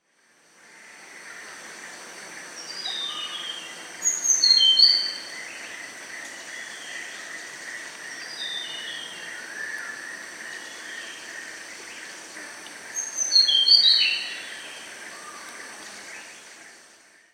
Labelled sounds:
Indochinese Blue Flycatcher (Cyornis sumatrensis)
- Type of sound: song
- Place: Huai Kha Khaeng Wildlife Sanctuary, Nakhon Sawan, Thailand
- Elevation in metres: 220
- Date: 2014-12-06 09:30